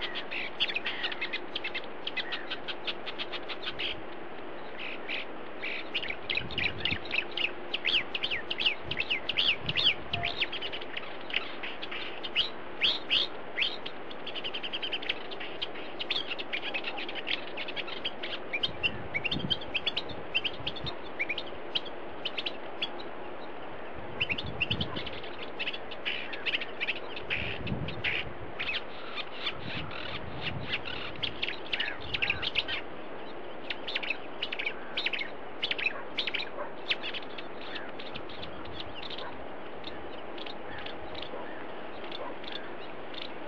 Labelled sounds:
Paddyfield Warbler (Acrocephalus agricola)
- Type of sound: song